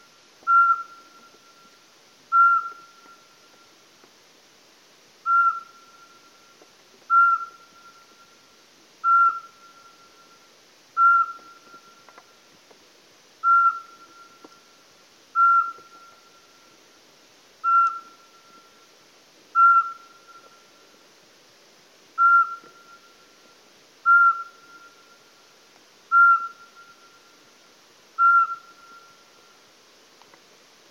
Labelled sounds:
Eurasian Pygmy Owl (Glaucidium passerinum)
- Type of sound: song
- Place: Straumsbukta SNI, Norway
- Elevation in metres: 10
- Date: 2013-04-19 00:15
- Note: Raindrops on parabola disturbs a little, but othervise clear and nice recording. Telinga PIP and Zoom h4n